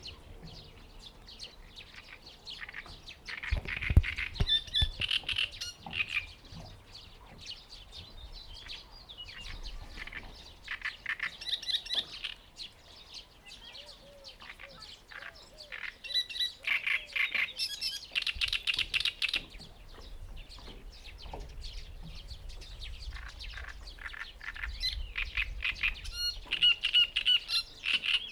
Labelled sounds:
Great Reed Warbler (Acrocephalus arundinaceus)
- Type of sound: song
- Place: Gmina Śmigiel (near Wonieść), Powiat kościański, Wielkopolskie, Poland
- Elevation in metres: 70
- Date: 2020-05-16 19:05